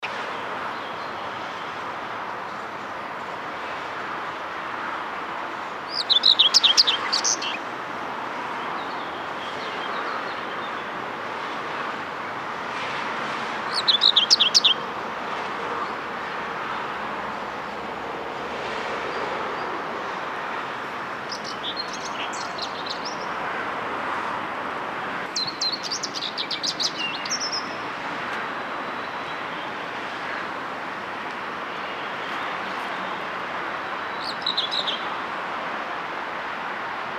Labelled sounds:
Common Whitethroat (Curruca communis)
- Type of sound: song
- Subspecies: communis
- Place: Parkeerplaats bij Station Zoetermeer Driemanspolder, Zoetermeer, Netherlands
- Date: 2010-05-21 9:53